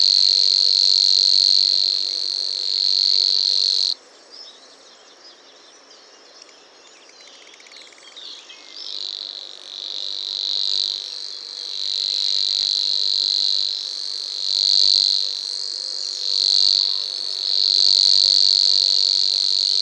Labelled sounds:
Savi's Warbler (Locustella luscinioides)